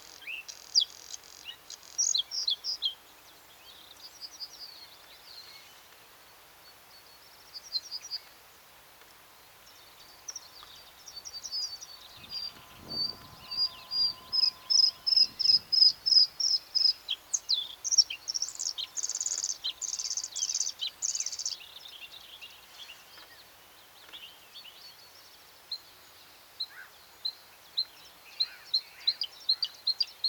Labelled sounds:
Bluethroat (Luscinia svecica)
- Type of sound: song